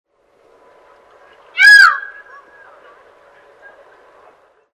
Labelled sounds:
Indian Peafowl (Pavo cristatus)
- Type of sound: call
- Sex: male
- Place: Warszawa, Warszawa, mazowieckie, Poland
- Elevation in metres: 80
- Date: 2008-01-15 10:00